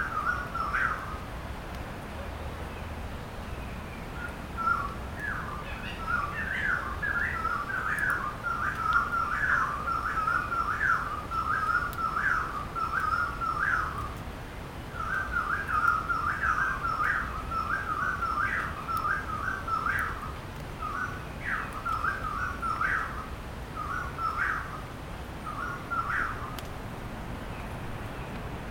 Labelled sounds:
Spotted Wood Quail (Odontophorus guttatus)
- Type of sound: song